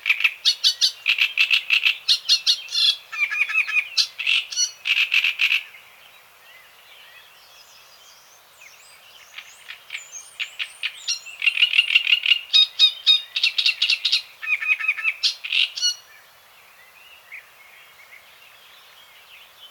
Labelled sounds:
Great Reed Warbler (Acrocephalus arundinaceus)
- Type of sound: song